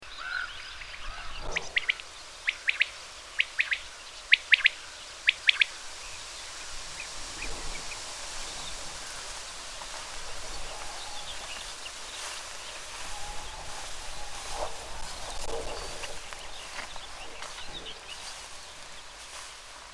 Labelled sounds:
Common Quail (Coturnix coturnix)
- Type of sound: song
- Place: Valleys village (wieś Kotliny), Poland
- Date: 2012-05-22 10:00